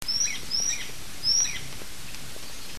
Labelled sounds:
Great Thrush (Turdus fuscater)
- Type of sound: song
- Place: Lepipuerto, Serrania de los Yariguies, Colombia
- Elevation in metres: 2900